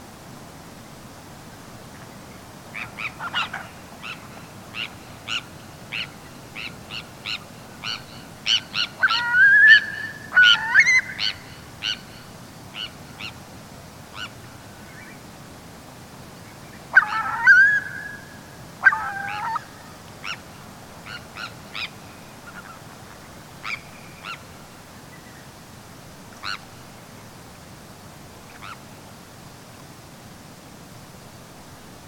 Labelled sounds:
Sandwich Tern (Thalasseus sandvicensis)
- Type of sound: nocturnal flight call
- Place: Ireland (near Ballyvoge), Cork, County Cork, Ireland
- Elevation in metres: 50
- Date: 2021-07-26 03:00